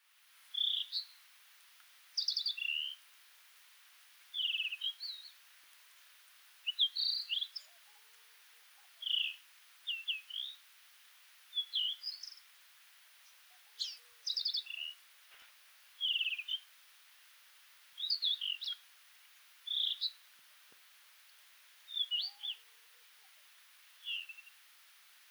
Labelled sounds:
Rufous-tailed Scrub Robin (Cercotrichas galactotes)
- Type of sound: song
- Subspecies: minor
- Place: Lompoul, Louga Region, Senegal
- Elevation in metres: 20
- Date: 2017-03-11 10:30
- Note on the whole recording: Presumed to be resident subspecies rather than a migrant nominate